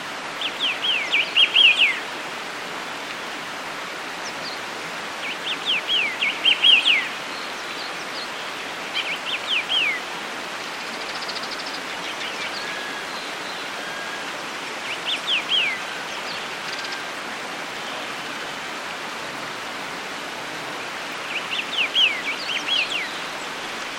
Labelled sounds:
Brown-cheeked Laughingthrush (Trochalopteron henrici)
- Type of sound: song
- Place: Lhasa, Xizang (Tibet), China
- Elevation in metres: 4600
- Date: 2014-07-14 08:00